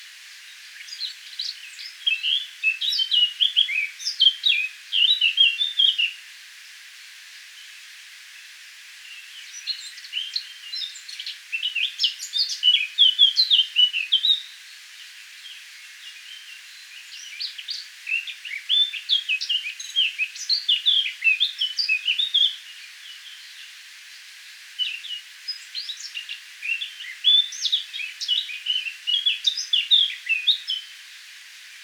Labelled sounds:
Eurasian Blackcap (Sylvia atricapilla)
- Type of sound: song
- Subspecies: dammholzi
- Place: Mtskheta-Mtianeti, Georgia
- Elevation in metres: 900
- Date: 2019-06-06 05:30